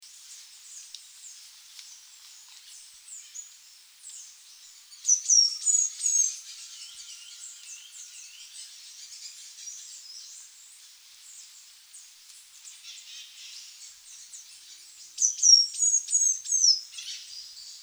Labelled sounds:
Chestnut-headed Tanager (Thlypopsis pyrrhocoma)
- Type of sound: song
- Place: Parque Municipal Montanhas de Teresópolis, Rio de Janeiro, Brazil
- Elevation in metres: 900
- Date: 2019-03-31 08:30